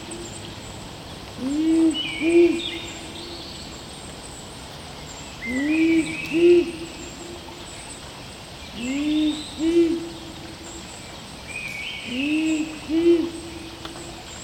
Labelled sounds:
Powerful Owl (Ninox strenua)